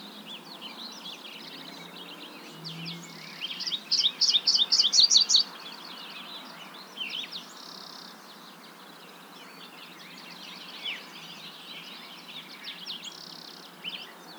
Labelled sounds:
MacGillivray's Warbler (Geothlypis tolmiei)
- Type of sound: song